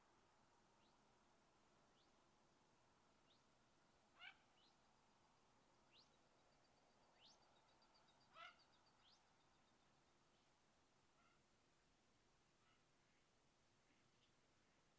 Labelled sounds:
Mandarin Duck (Aix galericulata)
- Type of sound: nocturnal flight call
- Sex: female, male
- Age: adult
- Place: Great Britain (near Darley Dale), Derbyshire, England, United Kingdom
- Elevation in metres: 110
- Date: 2020-04-06 23:04
- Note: Male and female calls, plus wingbeats